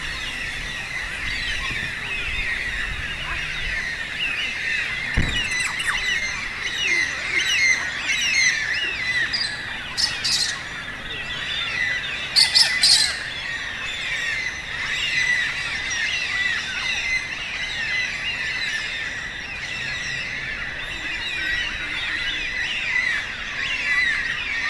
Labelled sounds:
Carnaby's Black Cockatoo (Zanda latirostris)
- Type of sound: call